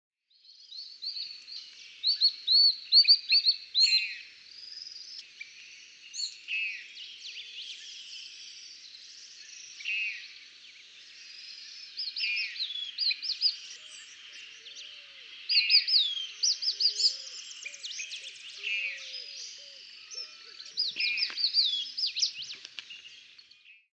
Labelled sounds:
Masked Gnatcatcher (Polioptila dumicola)
- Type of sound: song
- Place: North-east of Taco Pozo, Chaco, Argentina
- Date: 2013-10-23 07:00